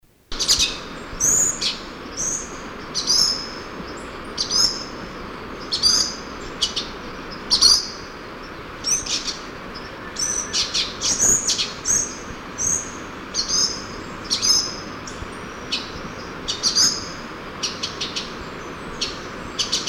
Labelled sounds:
Ochre-breasted Tanager (Chlorothraupis stolzmanni)
- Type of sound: dawn song
- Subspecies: stolzmanni
- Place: El Oro: Reserva Buenaventura 9 km WNW Piñas, Ecuador
- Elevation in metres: 900
- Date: 1991-04-15 05:58